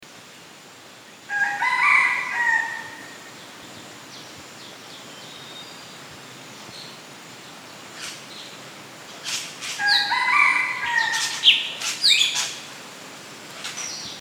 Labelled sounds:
Red Junglefowl (Gallus gallus)
- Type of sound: call
- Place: Mishmi Hills, nr Tawarigaon (1), Arunachal Pradesh, India
- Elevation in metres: 800
- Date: 2013-04-13 09:00